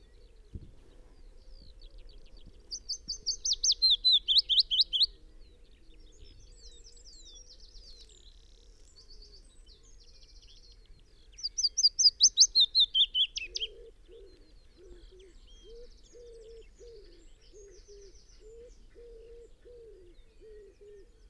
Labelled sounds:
Willow Warbler (Phylloscopus trochilus)
- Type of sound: song
- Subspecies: trochilus
- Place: Ryedale District, (near West Lutton), North Yorkshire, England, United Kingdom
- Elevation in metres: 100
- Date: 2020-04-12 07:25